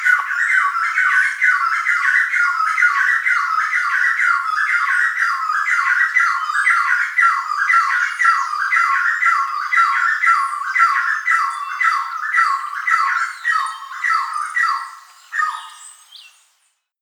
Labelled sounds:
Chestnut Wood Quail (Odontophorus hyperythrus)
- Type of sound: song
- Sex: female, male
- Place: El 18, Valle del Caucae, Colombia
- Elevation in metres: 2000
- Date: 2020-01-19 08:30